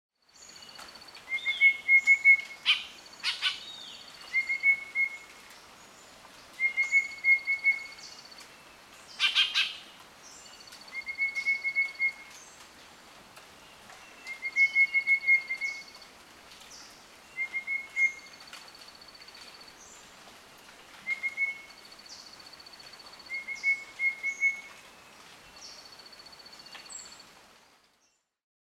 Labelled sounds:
Black-capped Robin (Heteromyias armiti)
- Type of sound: call, song
- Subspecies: rothschildi
- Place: Mananda ridge, upper Hegigio R basin, Hela Prov, Papua New Guinea
- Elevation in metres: 1900
- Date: 2013-08-17 10:55